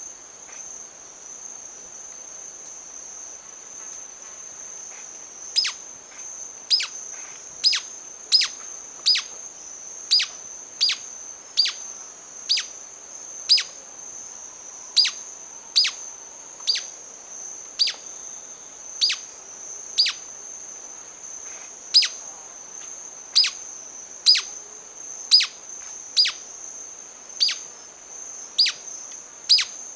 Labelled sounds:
Golden-crowned Flycatcher (Myiodynastes chrysocephalus)
- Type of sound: call